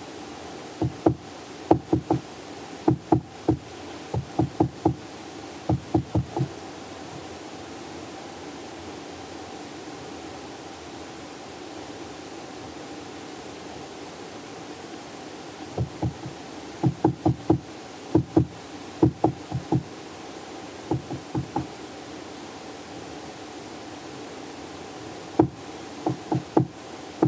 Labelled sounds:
Black Woodpecker (Dryocopus martius)
- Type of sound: drumming